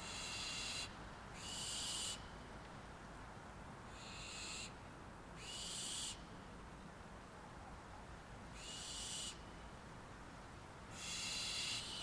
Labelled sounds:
Western Barn Owl (Tyto alba)